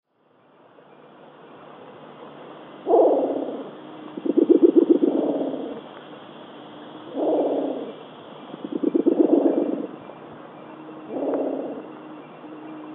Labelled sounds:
Tawny-browed Owl (Pulsatrix koeniswaldiana)
- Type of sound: song
- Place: RP La Araucaria, San Pedro, Misiones, Argentina
- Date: 1989-12-13